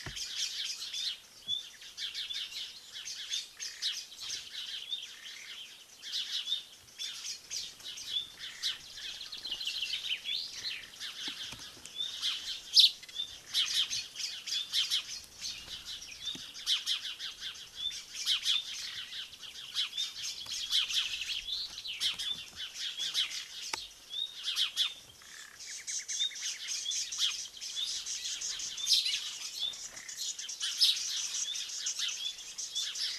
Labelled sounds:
House Sparrow (Passer domesticus)